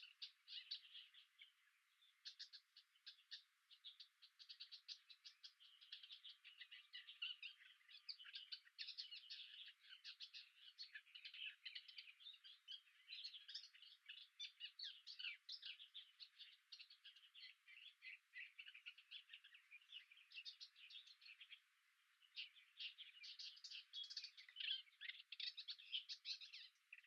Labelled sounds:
Thick-billed Warbler (Arundinax aedon)
- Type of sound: subsong